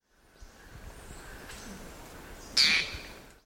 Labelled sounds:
Scarlet-horned Manakin (Ceratopipra cornuta)
- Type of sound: call
- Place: La Escalera, Bolívar, Venezuela
- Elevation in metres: 1400
- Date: 2015-02-11 10:00